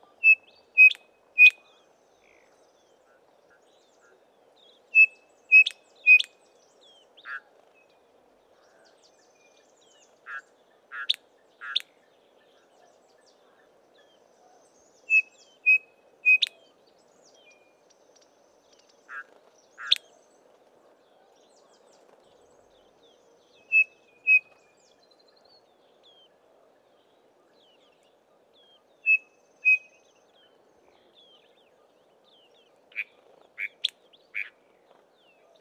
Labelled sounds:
Chinspot Batis (Batis molitor)
- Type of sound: song